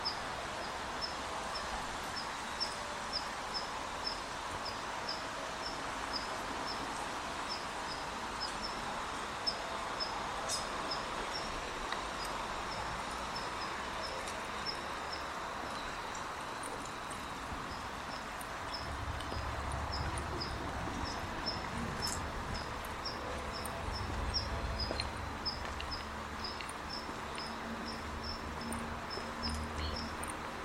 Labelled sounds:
Black Redstart (Phoenicurus ochruros)
- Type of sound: call
- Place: Parque do Bom Jesus (near Braga), Braga, Braga, Portugal
- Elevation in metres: 400
- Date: 2023-10-04 08:04